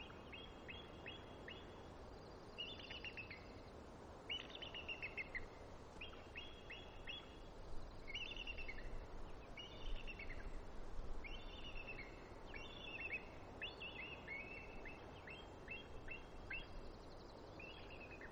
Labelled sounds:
Bald Eagle (Haliaeetus leucocephalus)
- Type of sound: call